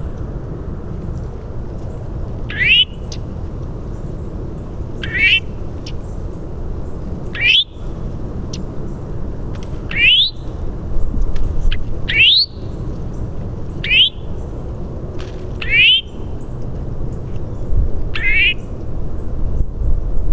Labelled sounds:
Eastern Towhee (Pipilo erythrophthalmus)
- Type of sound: call